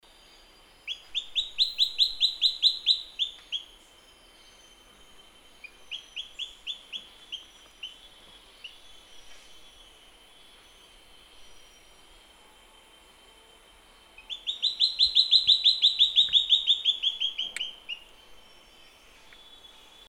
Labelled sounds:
Scaly-throated Leaftosser (Sclerurus guatemalensis)
- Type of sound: song
- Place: Altos del Torreón, Altos de Cerro Azul, Panama
- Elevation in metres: 800
- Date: 2011-05-10